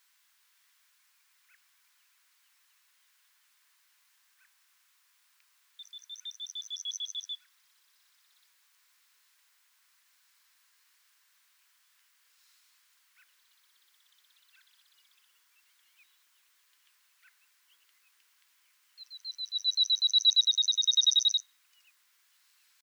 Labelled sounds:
Brewer's Sparrow (Spizella breweri)
- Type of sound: song